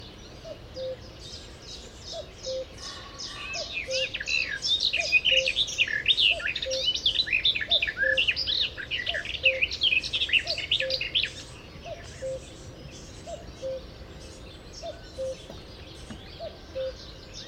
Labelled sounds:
Common Cuckoo (Cuculus canorus)
- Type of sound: song
- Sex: male
- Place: Leiden, Leiden, Zuid-Holland, Netherlands
- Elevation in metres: 0
- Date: 2020-05-21 09:46
- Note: Soundscape with several marsh singers